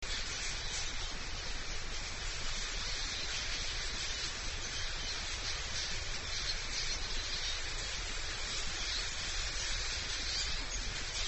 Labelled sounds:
Brambling (Fringilla montifringilla)
- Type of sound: call
- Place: Rotzingen, Schwarzwald (Blackwood-Forest), Germany
- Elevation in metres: 650
- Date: 2009-12-26